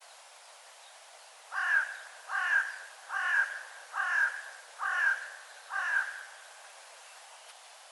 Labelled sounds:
Carrion Crow (Corvus corone)
- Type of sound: call
- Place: Stadtwald Augsburg, WEST OF LANGES GERÄUMT, Germany
- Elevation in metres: 500
- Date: 2015-06-07 06:00